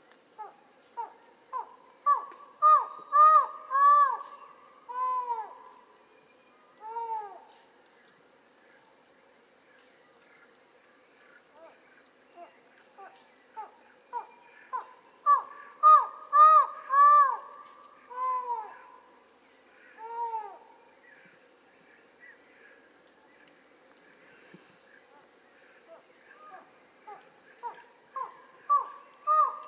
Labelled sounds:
Collared Forest Falcon (Micrastur semitorquatus)
- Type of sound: call